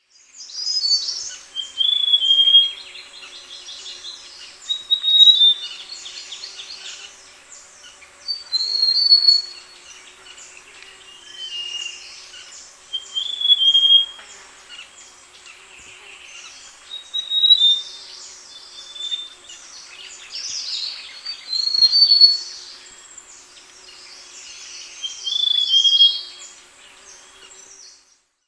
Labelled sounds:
Mountain Tailorbird (Phyllergates cucullatus)
- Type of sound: song
- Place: Upper Border Police Checkpoint, Doi Lang, Thailand
- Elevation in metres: 2000
- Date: 2016-03-05 08:30